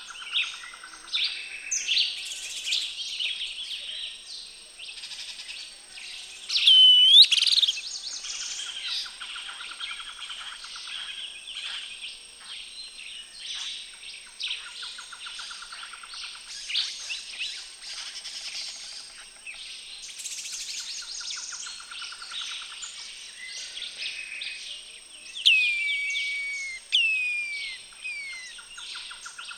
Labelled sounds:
Flammulated Flycatcher (Ramphotrigon flammulatum)
- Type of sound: song